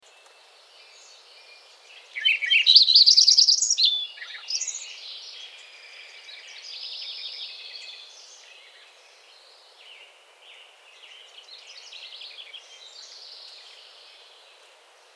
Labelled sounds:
Lincoln's Sparrow (Melospiza lincolnii)
- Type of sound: song
- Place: Routt County, Colorado, United States
- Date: 2007-06-20 09:45